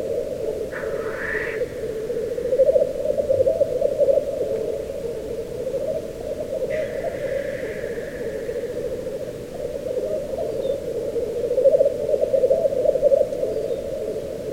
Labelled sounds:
Black Grouse (Lyrurus tetrix)
- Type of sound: song